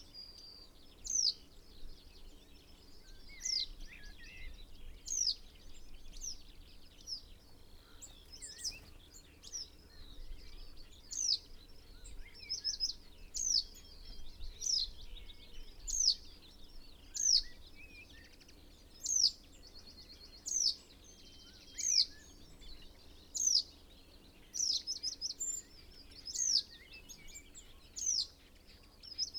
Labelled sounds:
Western Yellow Wagtail (Motacilla flava)